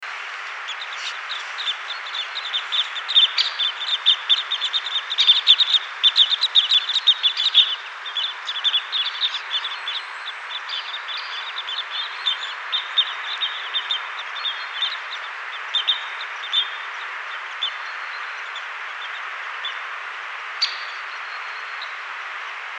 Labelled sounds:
Parrot Crossbill (Loxia pytyopsittacus)
- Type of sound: flight call
- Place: Holten, Rijssen-Holten, Overijssel, Netherlands
- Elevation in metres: 20
- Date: 2017-10-19 08:15